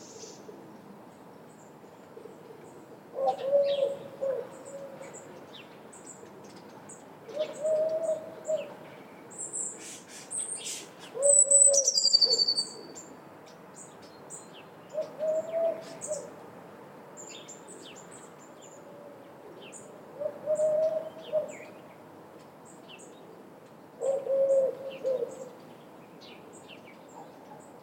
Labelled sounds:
Eurasian Collared Dove (Streptopelia decaocto)
- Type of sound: song